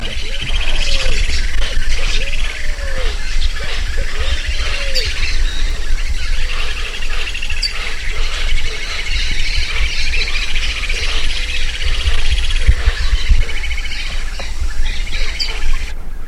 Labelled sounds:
Purus Jacamar (Galbalcyrhynchus purusianus)
- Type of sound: song
- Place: Peru Cocha Cashu Biological Station, Manu National Park, Peru
- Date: 2004-12-01 11:45